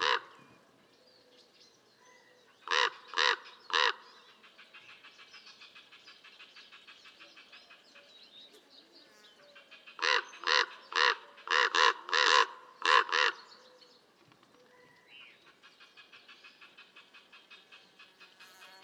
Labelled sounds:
Northern Raven (Corvus corax)
- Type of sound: call